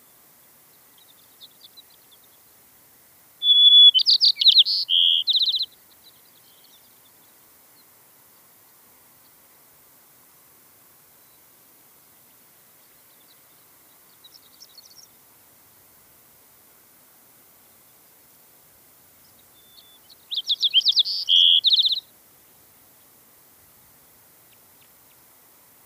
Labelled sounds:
White-crowned Sparrow (Zonotrichia leucophrys)